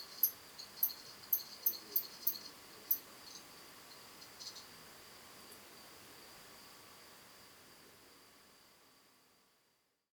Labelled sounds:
Two-spotted Cricket (Gryllus bimaculatus)
- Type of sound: calling song